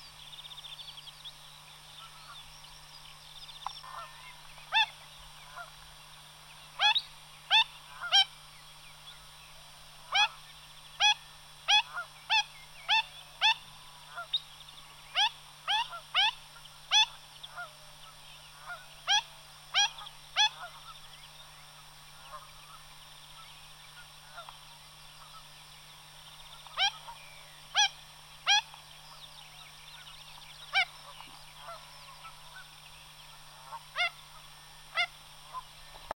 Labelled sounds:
Black Stilt (Himantopus novaezelandiae)
- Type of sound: call